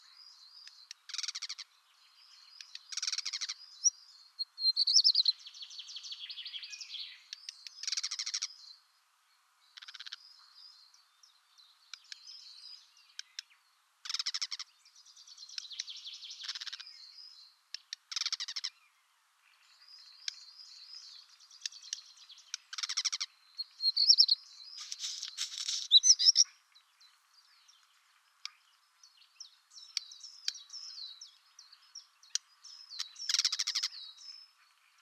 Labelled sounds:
Black Redstart (Phoenicurus ochruros)
- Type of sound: call, song, subsong
- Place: Simons-Heinzius (near Büllingen), Liège, Wallonie, Belgium
- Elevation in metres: 550
- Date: 2021-03-30 14:00